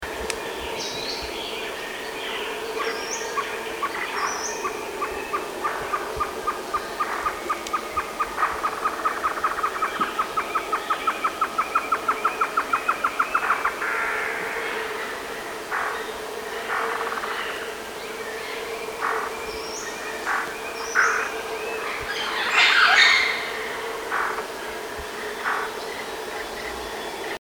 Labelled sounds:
Great Antshrike (Taraba major)
- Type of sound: song
- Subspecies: semifasciatus
- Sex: male
- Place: Amajari, State of Roraima, Brazil
- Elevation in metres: 130
- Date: 2019-03-31 07:30